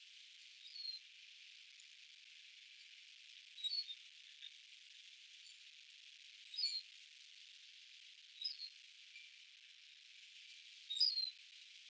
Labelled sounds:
Iceland Gull (Larus glaucoides)
- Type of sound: flight call
- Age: juvenile
- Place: Great Britain (near Scrabster), Highland Council, Scotland, United Kingdom
- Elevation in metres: 30
- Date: 2020-12-12 13:00
- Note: Iceland Gull was flying around the harbour calling